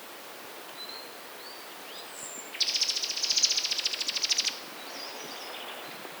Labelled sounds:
Island Thrush (Turdus poliocephalus)
- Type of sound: flight call
- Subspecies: thomassoni
- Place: Luzon; Mt. Polis, Philippines
- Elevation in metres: 1900
- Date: 1985-03-03 08:15